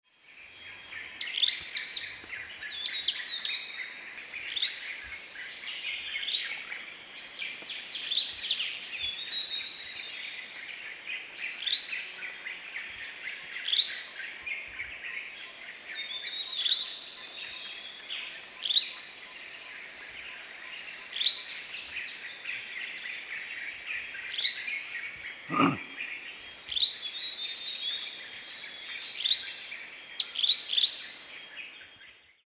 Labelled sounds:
Buff-throated Apalis (Apalis rufogularis)
- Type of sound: song
- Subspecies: nigrescens
- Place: Main Road, Kakamega Forest, Kenya
- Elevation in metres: 1600
- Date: 2018-11-12 09:50